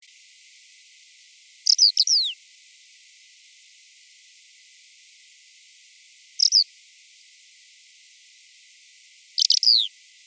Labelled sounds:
Eurasian Skylark (Alauda arvensis)
- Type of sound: autumn, call
- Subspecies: arvensis
- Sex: male
- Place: Batyrevskiy rayon, Chuvash Republic, Russian Federation
- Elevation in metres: 150
- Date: 2014-07-22 07:30